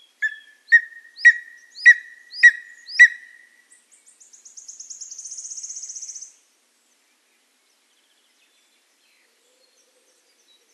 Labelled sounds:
Greater Spotted Eagle (Clanga clanga)
- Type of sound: call